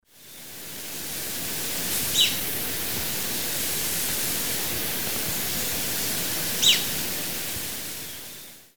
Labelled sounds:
Yellow-throated Spadebill (Platyrinchus flavigularis)
- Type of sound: call
- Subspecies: flavigularis
- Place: Cajamarca: 3 km NNE of San José de Lourdes, Peru
- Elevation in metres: 1800